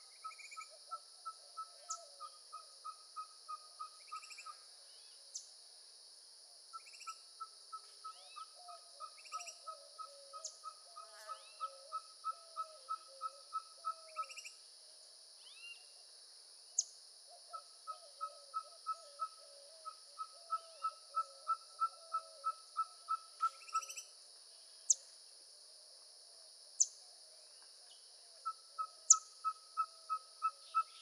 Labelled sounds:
Ferruginous Pygmy Owl (Glaucidium brasilianum)